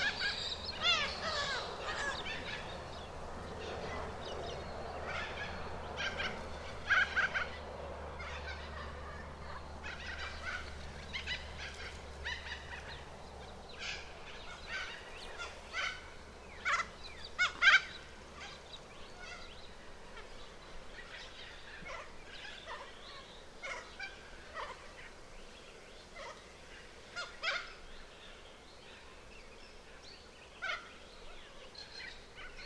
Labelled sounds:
Long-billed Corella (Cacatua tenuirostris)
- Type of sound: call